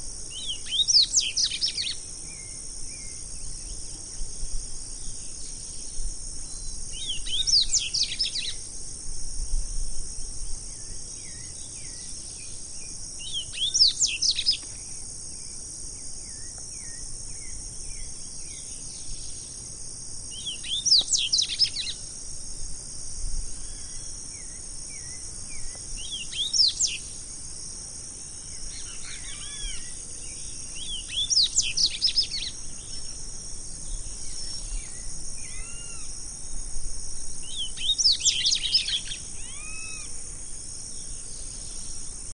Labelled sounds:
Double-collared Seedeater (Sporophila caerulescens)
- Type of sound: song